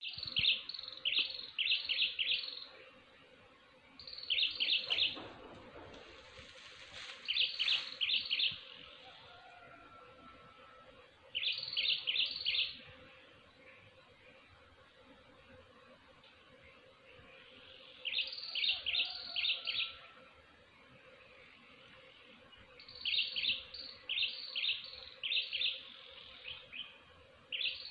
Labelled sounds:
Bar-throated Apalis (Apalis thoracica)
- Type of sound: song
- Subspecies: griseiceps
- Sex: female, male
- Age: adult
- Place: Loitokitok forest near the outward bound school, Kenya
- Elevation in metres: 1800
- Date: 2022-07-01 14:49
- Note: birds vocalising naturally after playback